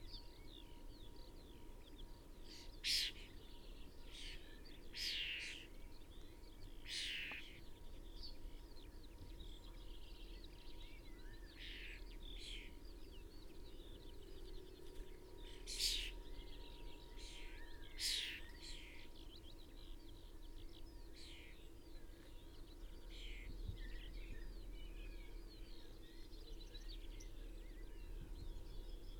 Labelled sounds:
Common Starling (Sturnus vulgaris)
- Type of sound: call
- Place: Ryedale District, (near Helperthorpe), North Yorkshire, England, United Kingdom
- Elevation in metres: 80
- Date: 2019-06-02 06:07
- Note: Starling call ... not filtered ... parabolic ... background noise